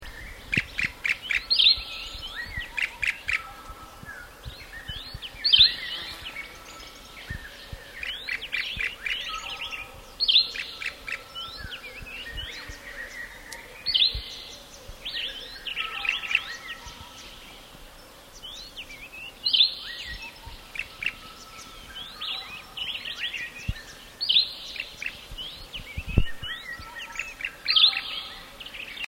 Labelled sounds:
Bar-throated Apalis (Apalis thoracica)
- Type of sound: call
- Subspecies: thoracica
- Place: Bathurst, South Africa
- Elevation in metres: 200
- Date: 2010-09-09 8:12